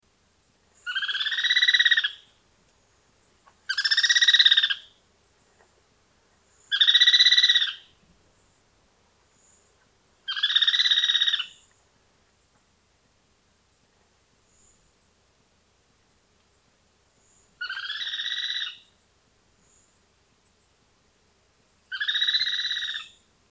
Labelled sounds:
Spillmann's Tapaculo (Scytalopus spillmanni)
- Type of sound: call
- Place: Bellavista, Pichincha, Ecuador
- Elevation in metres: 2200
- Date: 2010-07-02 09:00